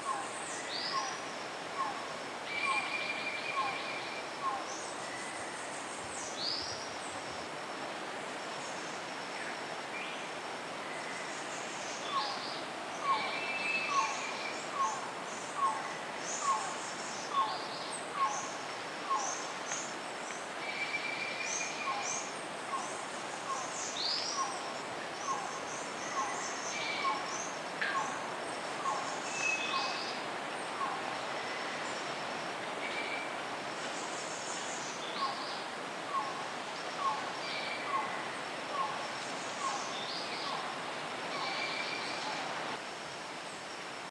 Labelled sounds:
Pearly-breasted Cuckoo (Coccyzus euleri)